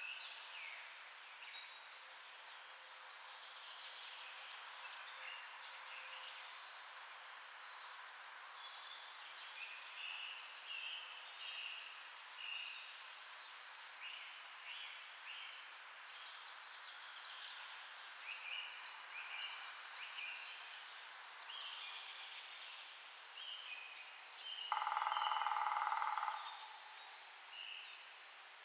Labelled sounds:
Grey-headed Woodpecker (Picus canus)
- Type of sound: drumming